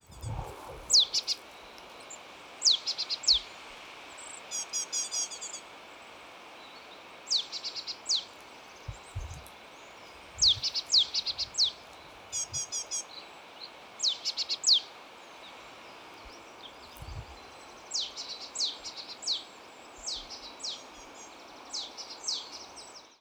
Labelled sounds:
Great Tit (Parus major)
- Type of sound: call
- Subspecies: major
- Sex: female, male
- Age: adult
- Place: King's Lynn and West Norfolk District (near South Wootton), Norfolk, England, United Kingdom
- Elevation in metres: 30
- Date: 2023-02-24 10:00